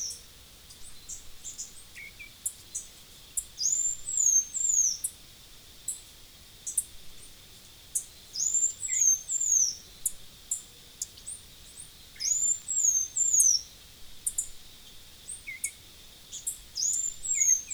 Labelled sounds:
Half-collared Sparrow (Arremon semitorquatus)